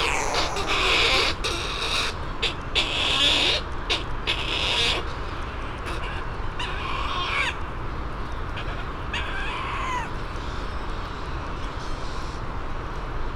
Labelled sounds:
Bonin Petrel (Pterodroma hypoleuca)